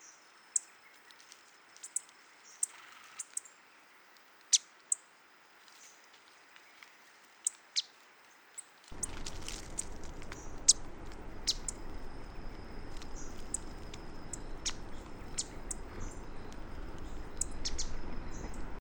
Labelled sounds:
Buff-throated Warbling Finch (Microspingus lateralis)
- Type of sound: call